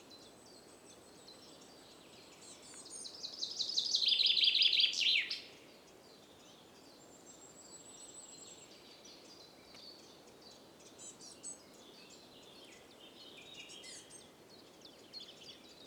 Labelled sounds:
Common Chaffinch (Fringilla coelebs)
- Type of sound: song